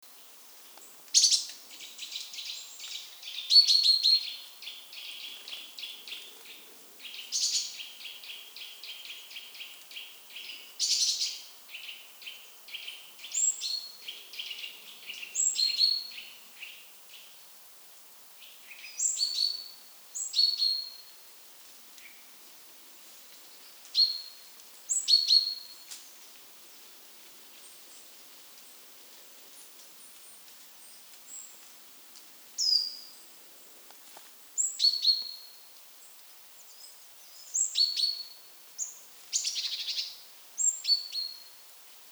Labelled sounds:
Great Tit (Parus major)
- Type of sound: alarm call, call
- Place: Waldrand, near Hofstetten, Landsberg Oberbayern, Bayern, Germany
- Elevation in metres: 700
- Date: 2015-10-09 13:21
- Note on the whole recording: After mist has dissolved, a vivacious communication on the edge of the forest takes place, specially with the Chaffinch-like „pink“-call